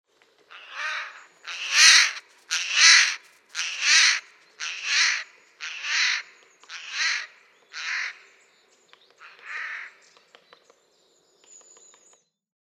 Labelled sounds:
Eurasian Jay (Garrulus glandarius)
- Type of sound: flight call
- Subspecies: graecus
- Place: Leoncin, Poland
- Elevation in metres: 70
- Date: 2020-03-05 12:00